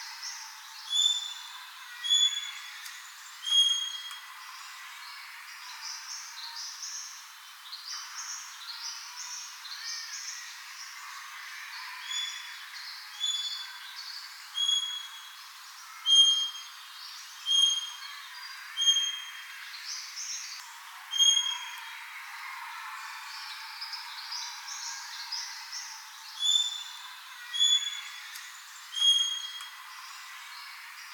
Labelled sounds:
Australian King Parrot (Alisterus scapularis)